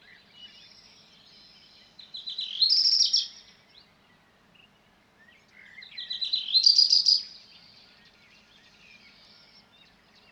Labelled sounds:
Black Redstart (Phoenicurus ochruros)
- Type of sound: song